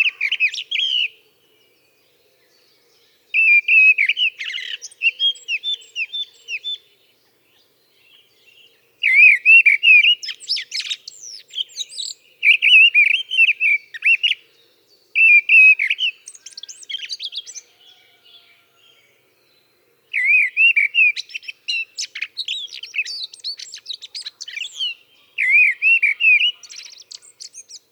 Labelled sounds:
Mistle Thrush (Turdus viscivorus)
- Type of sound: song